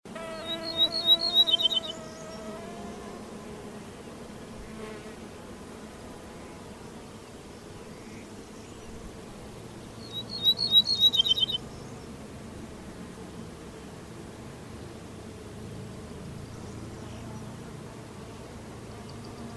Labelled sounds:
Ortolan Bunting (Emberiza hortulana)
- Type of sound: song
- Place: Nymburk county, Czech Republic
- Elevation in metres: 230
- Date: 2012-06-24 16:06
- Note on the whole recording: Olympus LS-5, recorded at 6-7 m